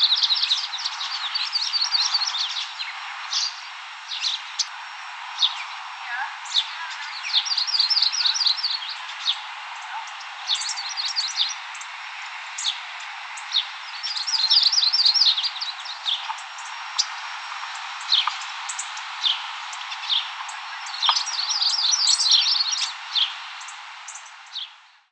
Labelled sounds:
Myrtle Warbler (Setophaga coronata)